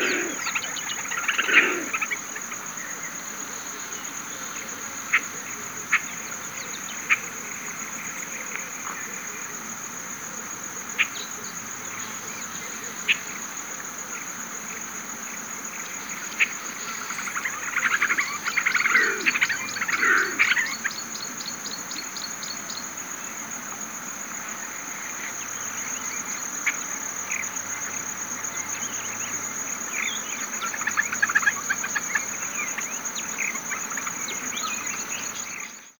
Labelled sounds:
Black Crake (Zapornia flavirostra)
- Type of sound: song